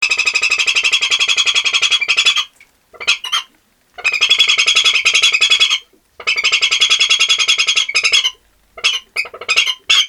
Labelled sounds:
Kerguelen Petrel (Aphrodroma brevirostris)
- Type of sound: calling in burrow
- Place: Gough Island, Tristan da Cunha archipelago, United Kingdom
- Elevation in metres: 500
- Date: 2016-02-28 21:30
- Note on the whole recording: One adult calling from a deep burrow system on Gough Island on 01.03.2016